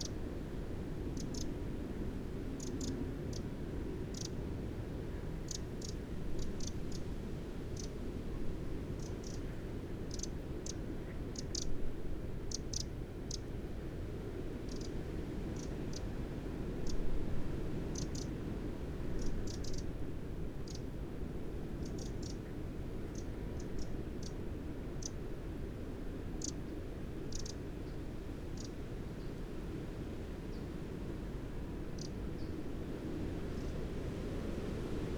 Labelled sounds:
Eurasian Wren (Troglodytes troglodytes)
- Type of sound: call